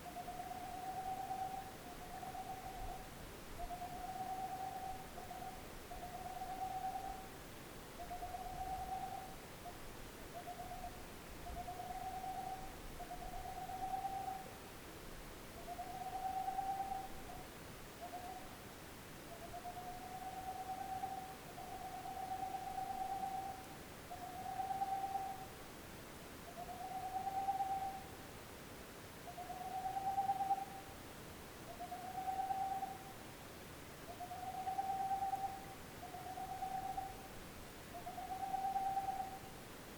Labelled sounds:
Boreal Owl (Aegolius funereus)
- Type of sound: song